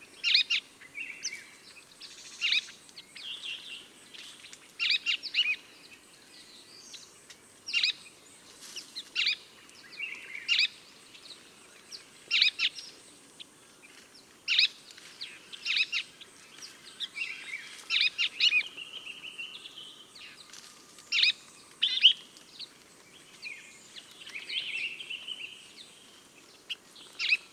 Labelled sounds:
Black-headed Parrotbill (Psittiparus margaritae)
- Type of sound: call